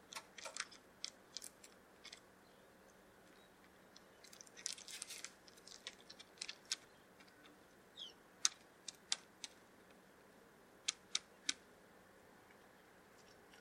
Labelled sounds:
Hooded Crow (Corvus cornix)